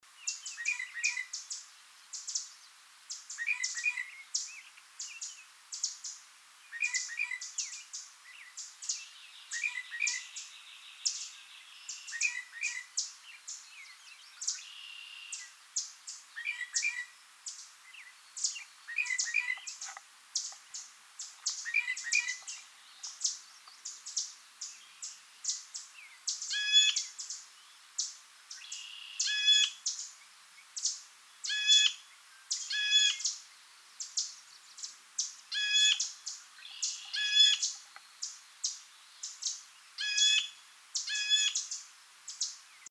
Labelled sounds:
Blue Jay (Cyanocitta cristata)
- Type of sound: call
- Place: Riethmiller Road Grassland, Waterloo Township, Jackson, County, MI, United States
- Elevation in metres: 280
- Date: 2016-06-13 13:00
- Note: Two types of calls by a Blue Jay, probably alarmed with my proximity